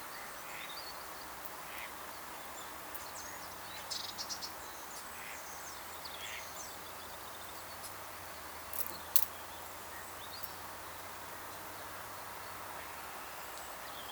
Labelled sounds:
Common Starling (Sturnus vulgaris)